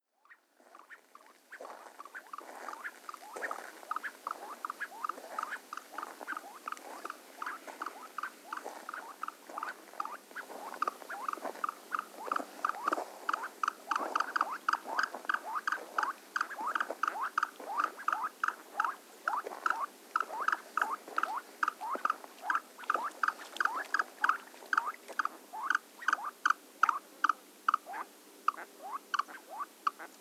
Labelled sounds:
Andean Goose (Chloephaga melanoptera)
- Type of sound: alarm call, call, flight call
- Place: Visviri, Chile
- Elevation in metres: 4100
- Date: 2019-08-02 10:00